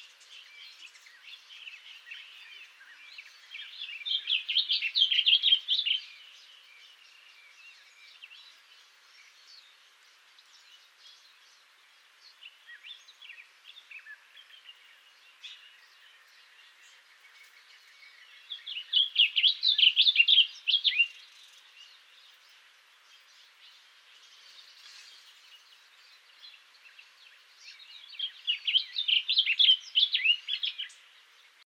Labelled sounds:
Blue Grosbeak (Passerina caerulea)
- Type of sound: song